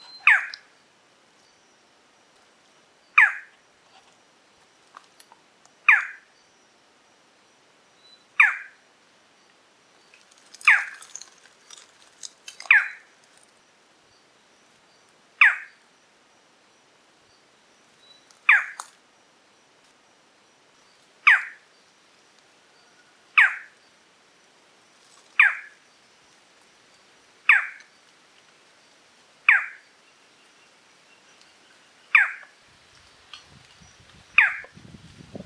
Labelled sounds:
Barred Forest Falcon (Micrastur ruficollis)
- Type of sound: song
- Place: Estreito, Maranhão Fazenda Posse, Brazil
- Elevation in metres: 300
- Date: 2019-07-16 9:41